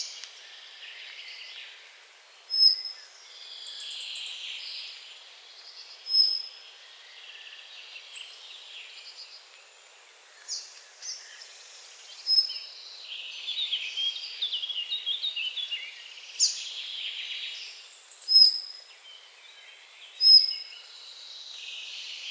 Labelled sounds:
Collared Flycatcher (Ficedula albicollis)